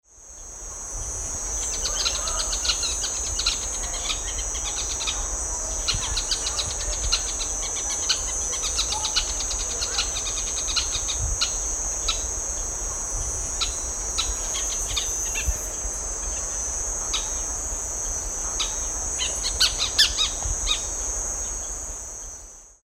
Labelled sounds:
Grey-capped Flycatcher (Myiozetetes granadensis)
- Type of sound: call
- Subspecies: occidentalis
- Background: Bananaquit (Coereba flaveola)
- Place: Esmeraldas: Playa de Oro, village and vicinity, Río Santiago, Ecuador
- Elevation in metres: 60